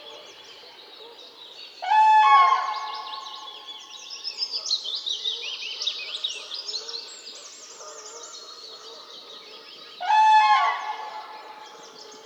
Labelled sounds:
Common Crane (Grus grus)
- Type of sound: call